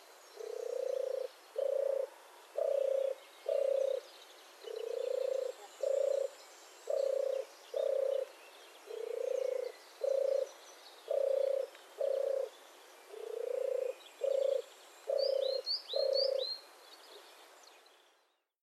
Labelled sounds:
European Turtle Dove (Streptopelia turtur)
- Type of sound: song
- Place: Galéria, Haute-Corse, Corse, France
- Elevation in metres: 240
- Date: 2015-05-09 19:30